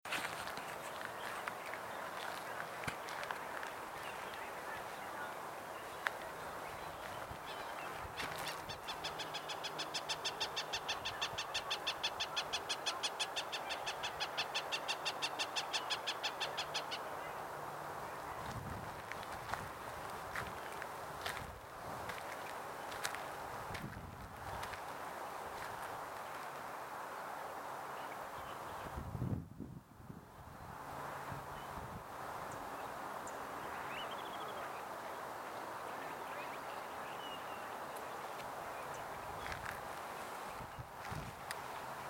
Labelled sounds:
Cooper's Hawk (Accipiter cooperii)
- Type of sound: call
- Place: Tucson, Pima County, Arizona, United States
- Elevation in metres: 700
- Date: 2018-01-07 02:00